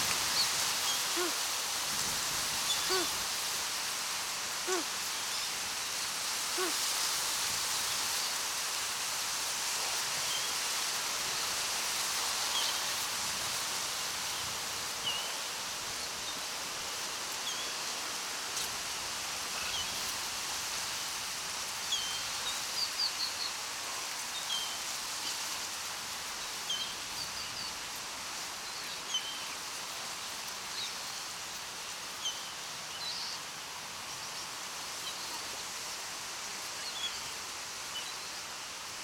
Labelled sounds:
Red-knobbed Coot (Fulica cristata)
- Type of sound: call
- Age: adult, juvenile
- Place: Parc Natural El Fondo d'Elx-Crevillent, Spain
- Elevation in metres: 0
- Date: 2022-07-08 12:00